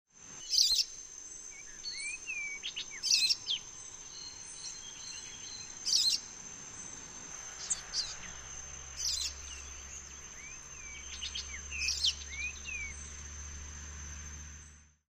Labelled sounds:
Streaky Seedeater (Crithagra striolata)